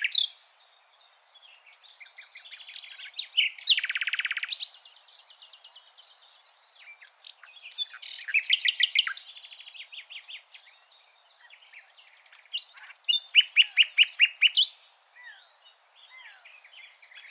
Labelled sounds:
Common Nightingale (Luscinia megarhynchos)
- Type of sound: song